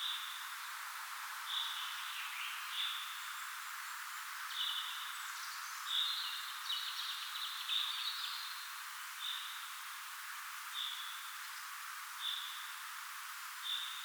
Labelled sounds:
Common Chaffinch (Fringilla coelebs)